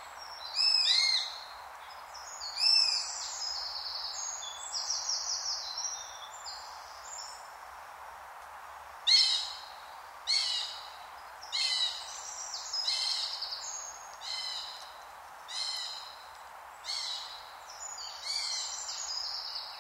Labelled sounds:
Eurasian Sparrowhawk (Accipiter nisus)
- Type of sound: Calls of fledgelings